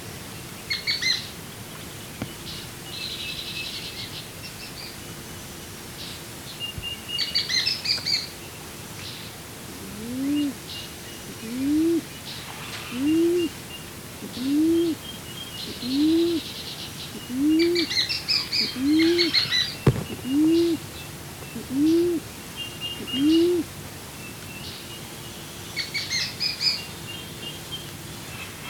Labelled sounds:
Band-tailed Pigeon (Patagioenas fasciata)
- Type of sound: song